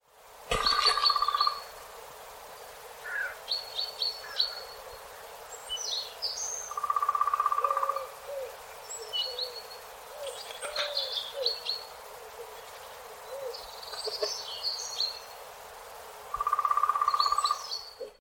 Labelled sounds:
Lesser Spotted Woodpecker (Dryobates minor)
- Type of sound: drumming
- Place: Pixbo, Mölndal Municipality, Västra Götalands län, Sweden
- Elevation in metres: 90
- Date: 2024-03-21 07:15